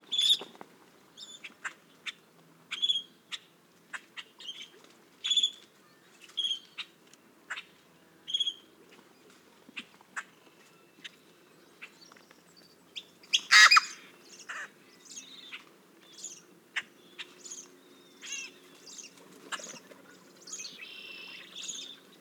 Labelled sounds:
Yellow-headed Blackbird (Xanthocephalus xanthocephalus)
- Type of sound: begging call, song
- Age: adult, nestling
- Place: Sierra Nevada (near Calpine), Sierra County, California, United States
- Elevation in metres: 1500
- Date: 2016-06-12 08:00
- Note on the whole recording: adult feeding nestlings in marshes